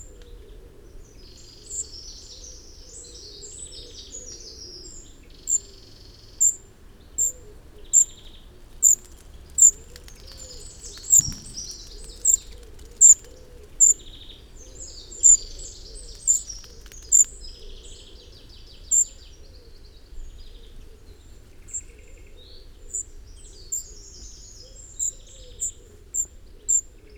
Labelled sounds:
Spotted Flycatcher (Muscicapa striata)
- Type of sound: call
- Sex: male
- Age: juvenile
- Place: Ryedale District (near East Lutton), North Yorkshire, England, United Kingdom
- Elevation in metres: 90
- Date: 2011-07-31 07:45
- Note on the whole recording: Spotted flycatcher calls ... not filtered ... parabolic ... recorded close to nest site ... adult coming in occasionally to feed nestlings